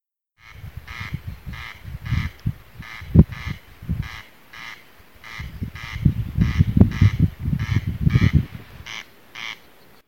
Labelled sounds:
Corn Crake (Crex crex)
- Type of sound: song
- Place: Bialowieza, Poland
- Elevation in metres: 170
- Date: 2017-07-10 04:30